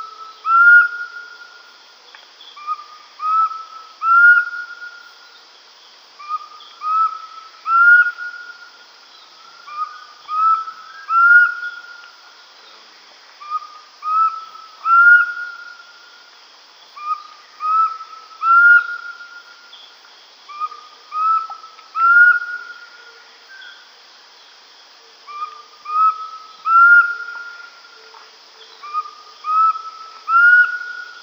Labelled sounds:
Black Cuckoo (Cuculus clamosus)
- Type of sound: song